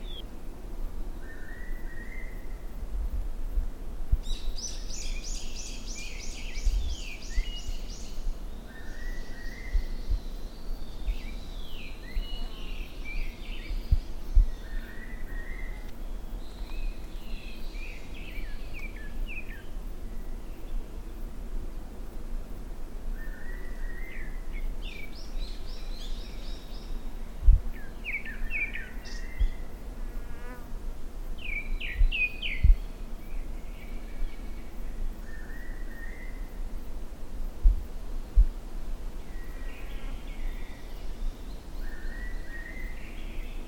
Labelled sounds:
Fairy Pitta (Pitta nympha)
- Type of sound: song
- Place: Gorseong, Jeollanam-do, South Korea
- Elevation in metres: 300
- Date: 2020-06-12 14:47